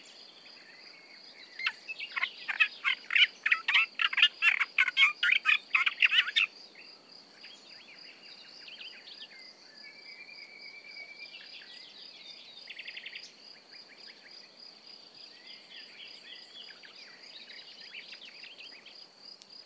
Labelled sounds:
Olive-tree Warbler (Hippolais olivetorum)
- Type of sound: song
- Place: Primorsko North, Bulgaria
- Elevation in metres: 80
- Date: 2022-05-11 17:44
- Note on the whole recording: Location the same as for XC743514. Only 7 songs in this recording. Second song is at 1:00, then 1:27, 2:44, 3:05, 3:38 and 4:17. First bird this evening. Second in XC743522